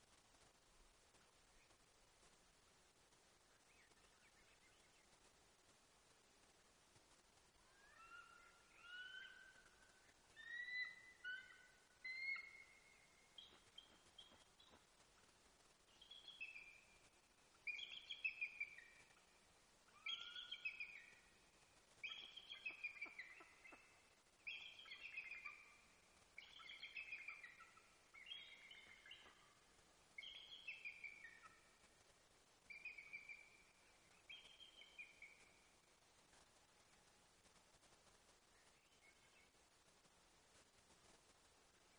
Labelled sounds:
Bald Eagle (Haliaeetus leucocephalus)
- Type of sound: call
- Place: Florence Creek Lake, Alaska, United States
- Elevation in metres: 255
- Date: 2018-06-16